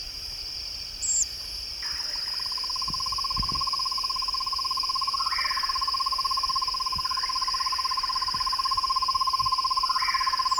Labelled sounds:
Buff-fronted Owl (Aegolius harrisii)
- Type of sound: alarm call
- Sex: male
- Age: juvenile
- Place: Fazenda Grotão, Planaltina, Brasilia, Distrito Federal, Brazil
- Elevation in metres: 1000
- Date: 2016-09-15 10:00
- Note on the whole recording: Ave vocalizando próximo ao ninho em uma palmeira tipo macaúba ( Acrocomia acuelata) Filhote faminto piando dentro do ninho. Área de cerradão ( mata semi-decidual) Início de noite de lua-cheia - Com Jonatas Silva, Fernanda Fernandex e André Grassi